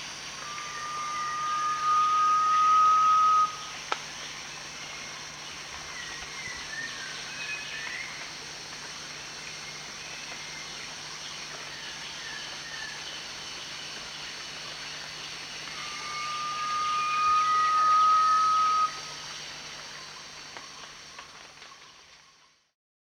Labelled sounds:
Black-crowned Pitta (Erythropitta ussheri)
- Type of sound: song